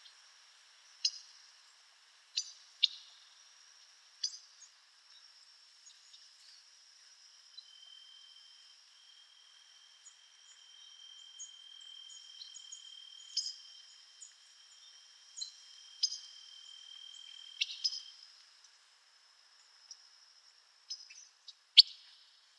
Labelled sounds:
Dickcissel (Spiza americana)
- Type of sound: call